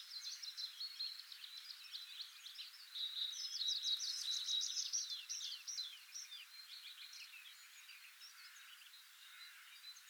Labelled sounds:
Tree Pipit (Anthus trivialis)
- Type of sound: song